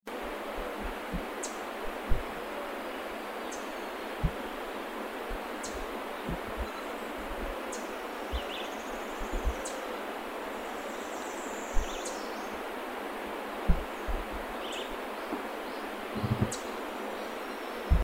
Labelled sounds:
Tropical Parula (Setophaga pitiayumi)
- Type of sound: song
- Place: Itararé, São Paulo, Brazil
- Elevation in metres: 750
- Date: 2011-09-02 07:00
- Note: FNJV 29564 - Casa da Floresta